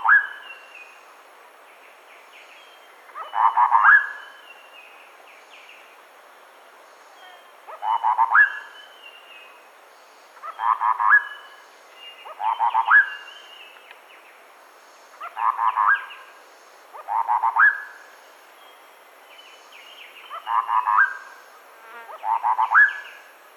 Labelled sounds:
White-browed Scimitar Babbler (Pomatorhinus schisticeps)